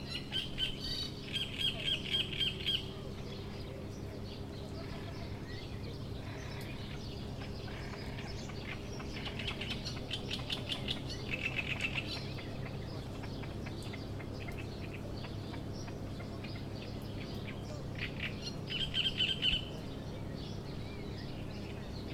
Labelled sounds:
Great Reed Warbler (Acrocephalus arundinaceus)
- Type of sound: song